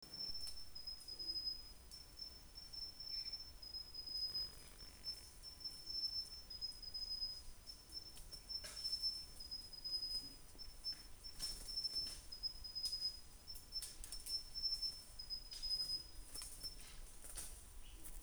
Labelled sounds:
Spotted Elachura (Elachura formosa)
- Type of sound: song
- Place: Fuzhou, Fujian, China
- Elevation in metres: 220
- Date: 2023-01-20 08:37